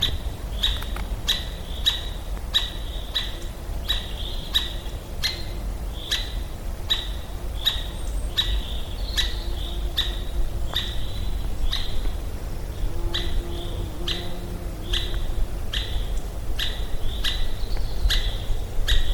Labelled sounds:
Eurasian Three-toed Woodpecker (Picoides tridactylus)
- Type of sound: call
- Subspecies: tridactylus
- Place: Beskid Zywiecki Mountains, Poland
- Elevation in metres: 500
- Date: 2011-06-12
- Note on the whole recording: call of a male bird while approaching the nest hole to feed young